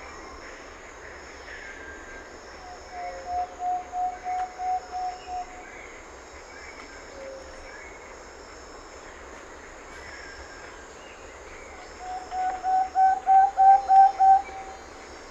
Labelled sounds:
Thrush-like Antpitta (Myrmothera campanisona)
- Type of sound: song